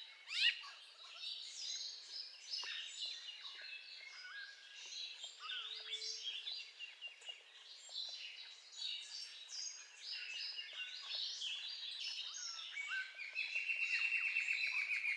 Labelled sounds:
Ivory-billed Woodcreeper (Xiphorhynchus flavigaster)
- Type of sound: song